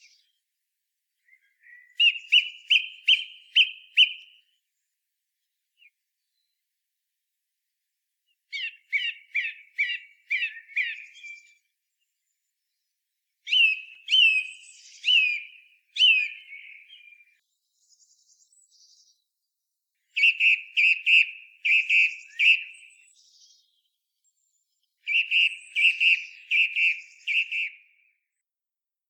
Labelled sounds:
Song Thrush (Turdus philomelos)
- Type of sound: song